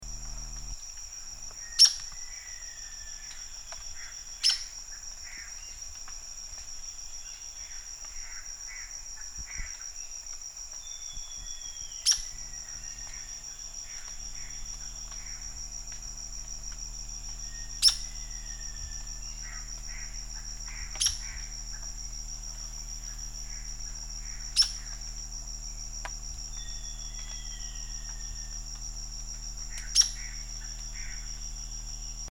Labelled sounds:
Black-tailed Leaftosser (Sclerurus caudacutus)
- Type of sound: call
- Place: Parque estadual Chandless, State of Acre, Brazil
- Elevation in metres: 180
- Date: 2019-05-05 08:30